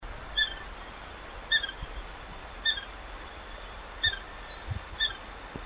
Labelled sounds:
Brazilian Ruby (Clytolaema rubricauda)
- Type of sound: song
- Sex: male
- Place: Intervales State Park, São Paulo, Brazil
- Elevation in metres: 850
- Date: 2011-02-10 09:15